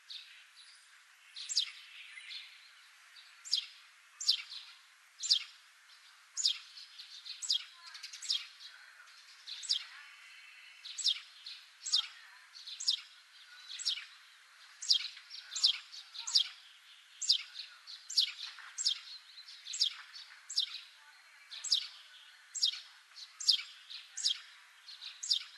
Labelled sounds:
Eurasian Tree Sparrow (Passer montanus)